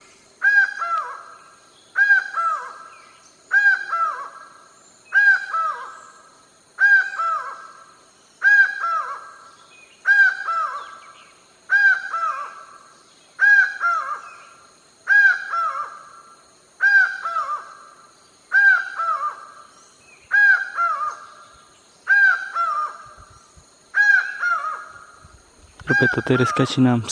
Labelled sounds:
Laughing Falcon (Herpetotheres cachinnans)
- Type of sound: song
- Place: Tikal National Park, Peten, Guatemala
- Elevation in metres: 300
- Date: 2016-10-24 09:00